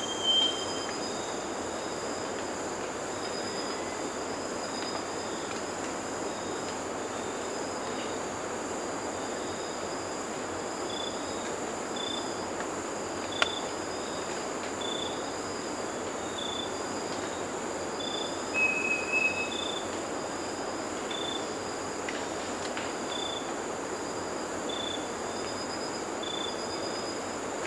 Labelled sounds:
Wing-banded Wren (Microcerculus bambla)
- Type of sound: song